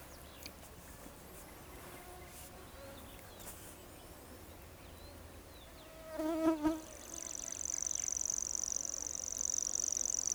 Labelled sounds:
Common Grasshopper Warbler (Locustella naevia)
- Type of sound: song